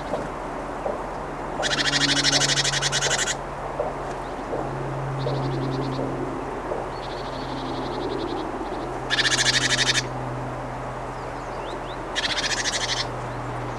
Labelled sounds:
Great Tit (Parus major)
- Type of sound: alarm call